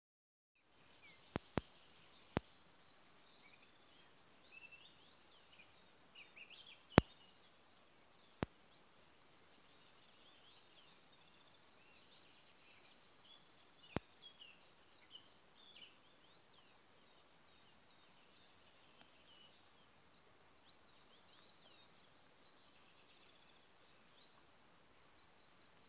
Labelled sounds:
Eurasian Wren (Troglodytes troglodytes)
- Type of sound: song
- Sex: male
- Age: adult
- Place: Yukarıdana, Safranbolu, Karabük, Turkey
- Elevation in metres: 1200
- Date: 2017-04-09 09:00